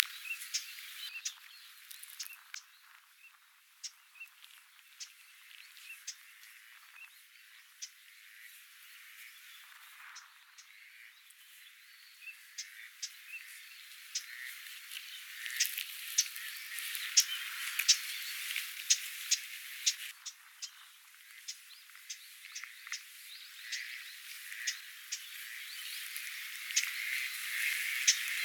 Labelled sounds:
Japanese Bush Warbler (Horornis diphone)
- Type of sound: call
- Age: adult
- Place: Izumi, Kagoshima, Japan
- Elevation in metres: 110
- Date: 2024-03-07 10:00
- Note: Calls from single individual moving in bushes about 7 meters away